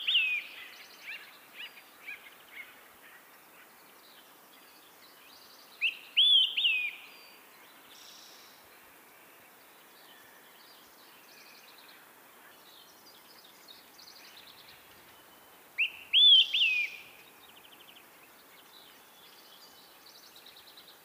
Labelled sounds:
Olive-sided Flycatcher (Contopus cooperi)
- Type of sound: song